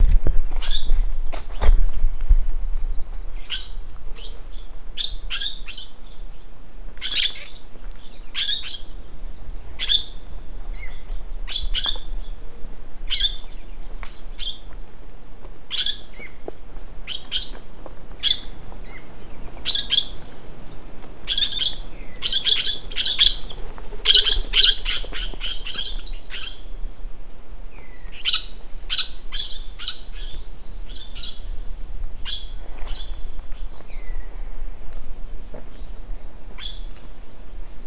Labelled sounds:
Rusty-faced Parrot (Hapalopsittaca amazonina)
- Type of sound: song
- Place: Finca La Labrandera, Soatá, Boyacá, Colombia
- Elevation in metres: 3000
- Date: 2019-05-05 6:27